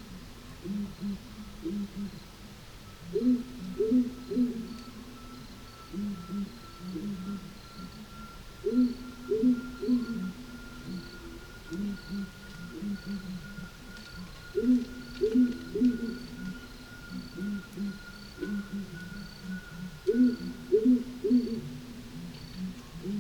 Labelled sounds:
Southern Ground Hornbill (Bucorvus leadbeateri)
- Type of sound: song